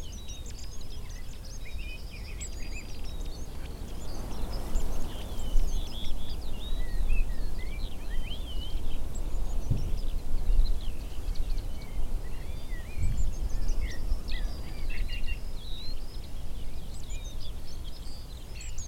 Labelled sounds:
Long-tailed Tit (Aegithalos caudatus)